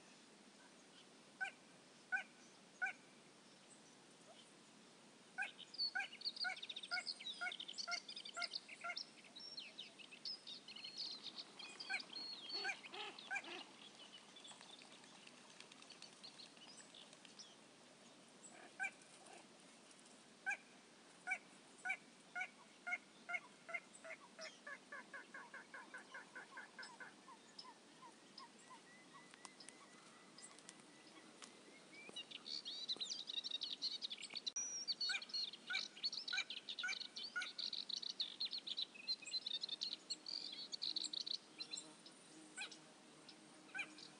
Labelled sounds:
Little Crake (Zapornia parva)
- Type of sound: song